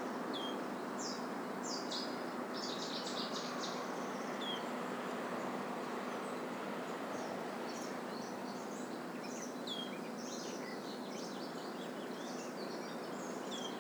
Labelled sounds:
Wood Warbler (Phylloscopus sibilatrix)
- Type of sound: call